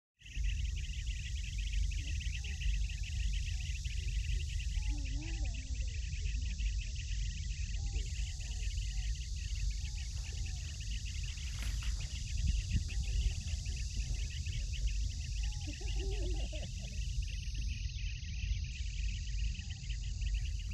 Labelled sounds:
Blue-tailed Bee-eater (Merops philippinus)
- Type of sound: alarm call
- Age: adult
- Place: Chihu Triangle Fortress [Taiwan Tourist Shuttle], Taiwan
- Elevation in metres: 0
- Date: 2022-07-09 06:44